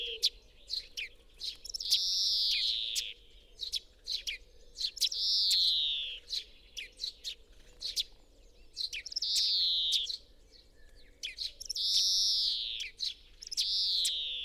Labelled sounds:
European Greenfinch (Chloris chloris)
- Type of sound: call
- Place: Ryedale District (near Helperthorpe), North Yorkshire, England, United Kingdom
- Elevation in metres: 80
- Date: 2015-06-09 05:06